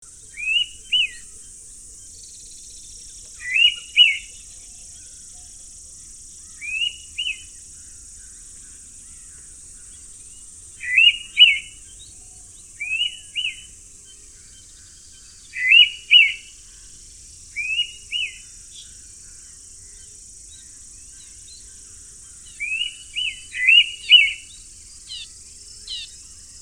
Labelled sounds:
Indian Pitta (Pitta brachyura)
- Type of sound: call
- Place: Bondla Wildlife Sanctuary, North Goa, Goa, India
- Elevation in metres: 320
- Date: 2010-04-30 09:00